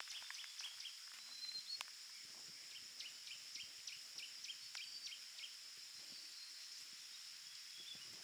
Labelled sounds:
Mountain Tailorbird (Phyllergates cucullatus)
- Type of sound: song
- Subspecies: coronatus
- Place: Chongzuo, Guangxi, China
- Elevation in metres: 160
- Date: 2020-08-13 07:43